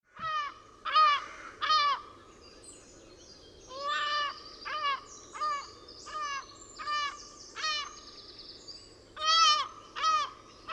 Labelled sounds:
Lesser Black-backed Gull (Larus fuscus)
- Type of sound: alarm call
- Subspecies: intermedius
- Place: Hallands Väderö, Sweden
- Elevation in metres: 20
- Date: 2020-06-17 06:00